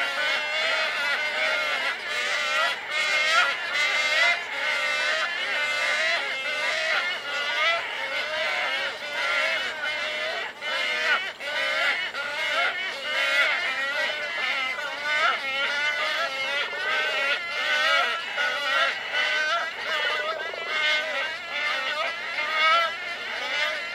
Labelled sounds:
Wood Stork (Mycteria americana)
- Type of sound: begging call